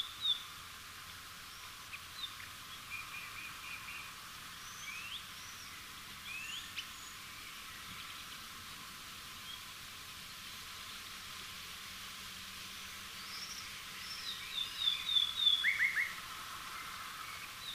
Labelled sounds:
Common Nightingale (Luscinia megarhynchos)
- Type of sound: song